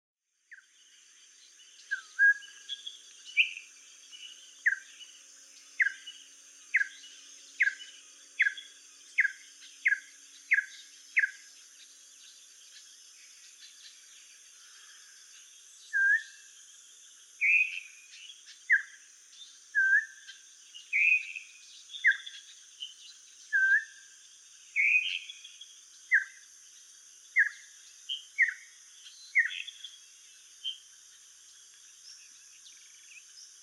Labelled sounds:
Black-striped Sparrow (Arremonops conirostris)
- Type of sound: song
- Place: Two tanks road, Chiriqui Grande, Panama
- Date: 2015-03-04 17:00